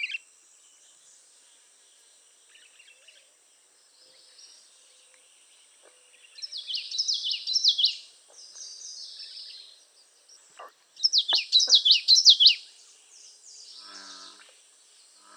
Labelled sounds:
Common Yellowthroat (Geothlypis trichas)
- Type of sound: song